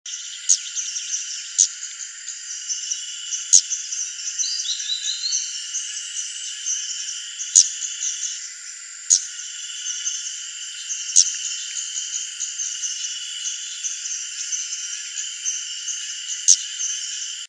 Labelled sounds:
Fire-breasted Flowerpecker (Dicaeum ignipectus)
- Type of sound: call
- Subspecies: beccarii
- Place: Beutong, Kabupaten Nagan Raya, Aceh, Indonesia
- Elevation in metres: 1950
- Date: 2018-07-12 07:30